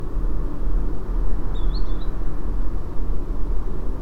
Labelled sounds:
Green Sandpiper (Tringa ochropus)
- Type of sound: nocturnal flight call
- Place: Rosslare Harbour, Wexford, County Wexford, Ireland
- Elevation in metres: 20
- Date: 2022-08-15 01:30